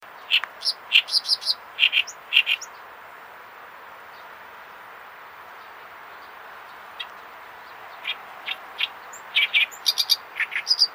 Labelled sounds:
Oriental Reed Warbler (Acrocephalus orientalis)
- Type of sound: song
- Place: West Daejeon, South Korea
- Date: 2011-06-06 10:54